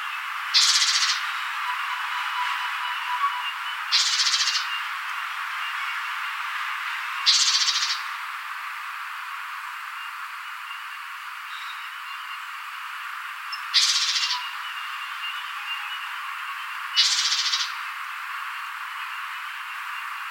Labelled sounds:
Great Tit (Parus major)
- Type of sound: alarm call